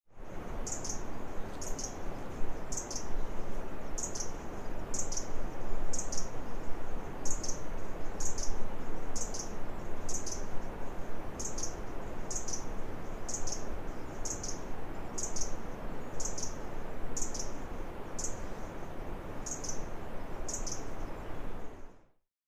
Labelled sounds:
Lesser Violetear (Colibri cyanotus)
- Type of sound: song
- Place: Santuario Historico Machu Picchu, Urubamba, Cuzco, Peru
- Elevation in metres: 2800
- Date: 2013-08-02 15:30